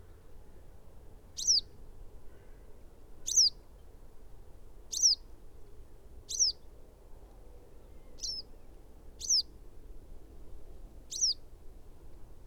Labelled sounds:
Western Yellow Wagtail (Motacilla flava)
- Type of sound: call, flight call
- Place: Ryedale District (near West Heslerton), North Yorkshire, England, United Kingdom
- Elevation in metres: 160
- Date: 2017-08-11 07:22
- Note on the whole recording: Yellow wagtail call ... not filtered ... parabolic ... background noise